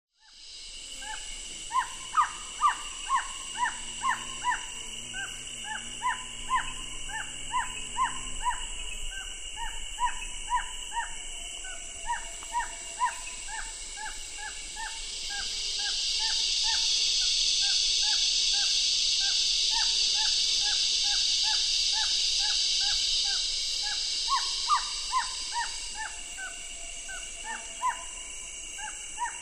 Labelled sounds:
Red-billed Dwarf Hornbill (Lophoceros camurus)
- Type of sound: call
- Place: Ankasa NR, Ghana
- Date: 2022-03-25 10:00